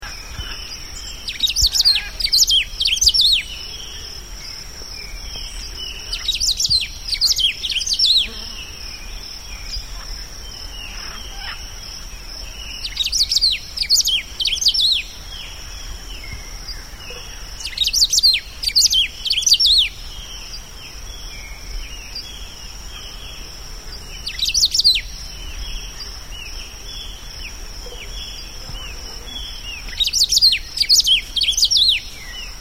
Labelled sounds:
Black-throated Saltator (Saltatricula atricollis)
- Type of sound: song
- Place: Estancia Las Madres, Santa Cruz, Bolivia
- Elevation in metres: 500
- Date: 1994-03-11 6:30